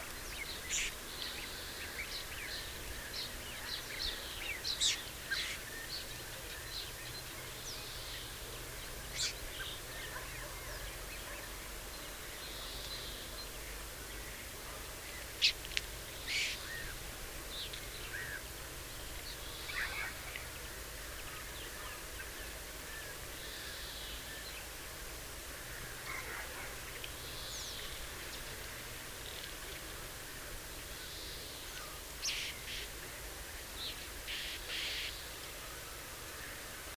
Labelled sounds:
Common Reed Bunting (Emberiza schoeniclus)